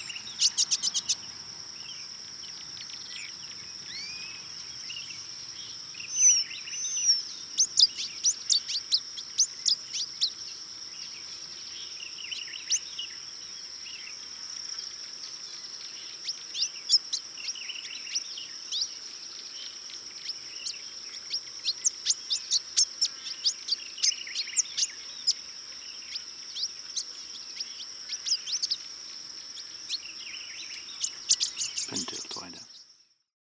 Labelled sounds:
Pin-tailed Whydah (Vidua macroura)